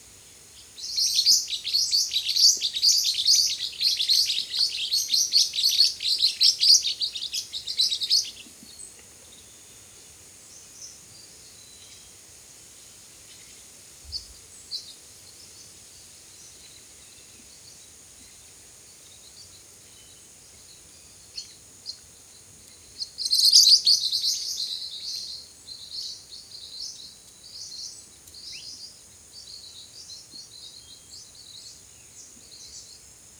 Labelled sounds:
Cobalt-rumped Parrotlet (Forpus xanthopterygius)
- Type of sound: flight call, song
- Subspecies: xanthopterygius
- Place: Madre de Deus de Minas, State of Minas Gerais, Brazil
- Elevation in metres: 950
- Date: 2021-11-17 09:00